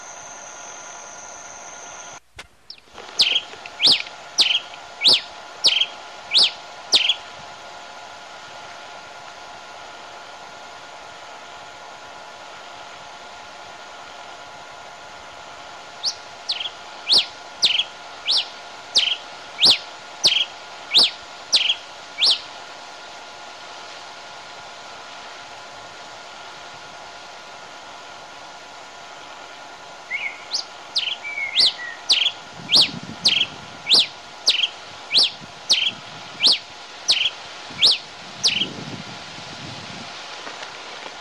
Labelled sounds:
Red Pileated Finch (Coryphospingus cucullatus)
- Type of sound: song
- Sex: male
- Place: Fazenda São José, Pinheiro Machado, Rio Grande do Sul, Brazil
- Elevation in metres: 280
- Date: 2007-01-12 09:00